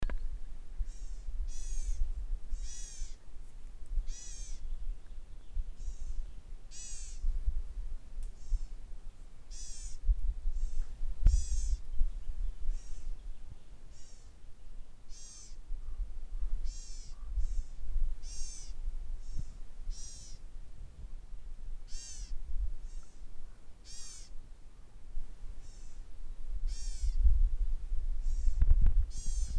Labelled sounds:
Black-capped Gnatcatcher (Polioptila nigriceps)
- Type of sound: call
- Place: Patagonia Lake SP, Santa Cruz County, Arizona, United States
- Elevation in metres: 1200
- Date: 2017-02-20 12:00